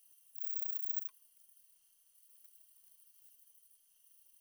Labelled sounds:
Antaxius pedestris
- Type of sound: calling song
- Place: Arrondissement de Nice (near La Brigue), Alpes-Maritimes, Provence-Alpes-Côte d'Azur, France
- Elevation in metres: 1500
- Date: 2023-08-21 23:00